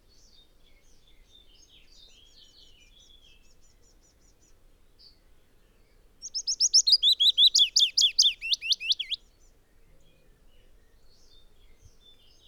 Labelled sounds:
Willow Warbler (Phylloscopus trochilus)
- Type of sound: song